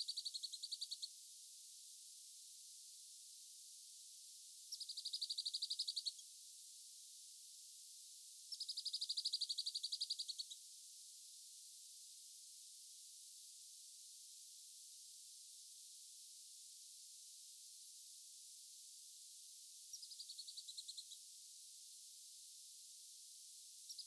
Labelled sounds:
Plain-mantled Tit-Spinetail (Leptasthenura aegithaloides)